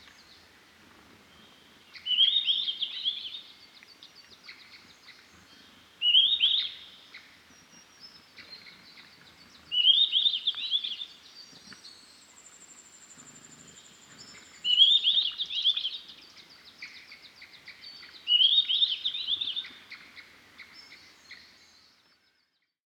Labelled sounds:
White-browed Bush Robin (Tarsiger indicus)
- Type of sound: song